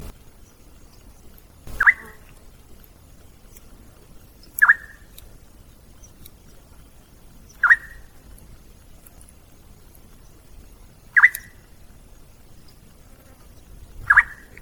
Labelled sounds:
Little Friarbird (Philemon citreogularis)
- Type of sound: call
- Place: Bladensburg NP, Winton, Australia
- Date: 2009-06-19
- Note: single bird calling from tree